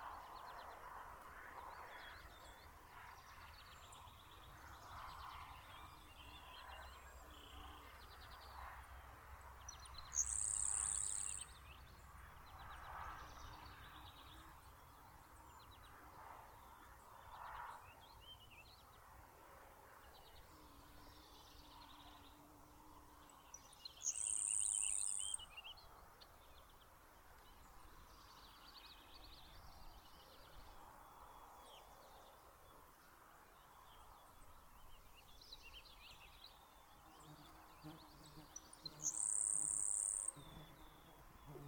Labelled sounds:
Grasshopper Sparrow (Ammodramus savannarum)
- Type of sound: song